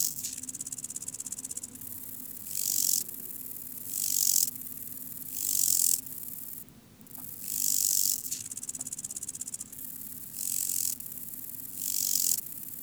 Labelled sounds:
Lesser Marsh Grasshopper (Chorthippus albomarginatus)
- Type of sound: courtship song